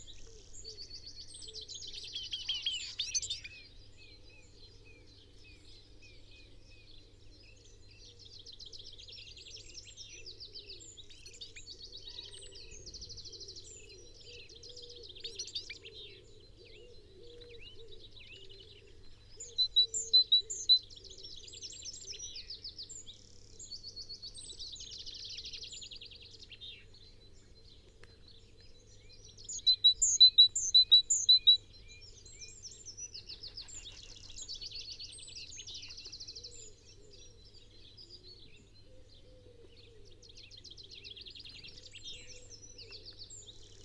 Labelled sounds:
Great Tit (Parus major)
- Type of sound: call, song
- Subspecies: newtoni
- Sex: male
- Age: adult
- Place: Ryedale District, (near Helperthorpe) North Yorkshire, England, United Kingdom
- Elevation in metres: 80
- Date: 2022-04-13 06:59
- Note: Great tit song ... not edited ... background noise